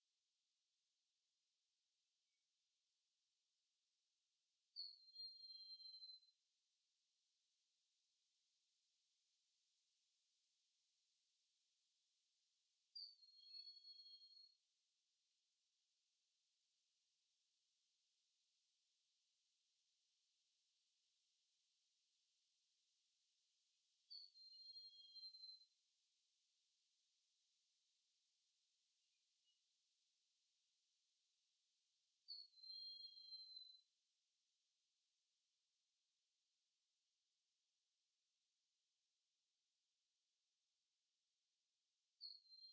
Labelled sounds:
Broad-winged Hawk (Buteo platypterus)
- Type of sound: call